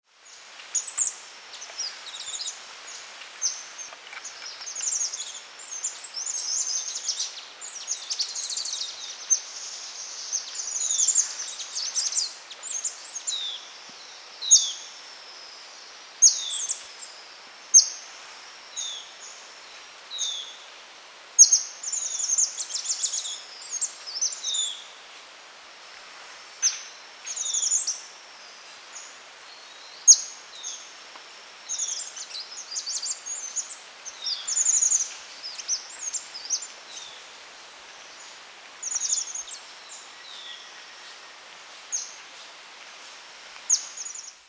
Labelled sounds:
Yellow-bellied Fantail (Chelidorhynx hypoxanthus)
- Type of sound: song
- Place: Mishmi, India
- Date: 2010-03-29